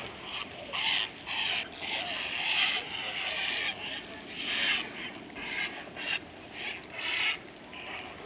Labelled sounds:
Grey Heron (Ardea cinerea)
- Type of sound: alarm call, flight call, nocturnal flight call
- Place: Radonvilliers, Aube, Grand Est, France
- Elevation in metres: 140
- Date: 2022-01-01 00:00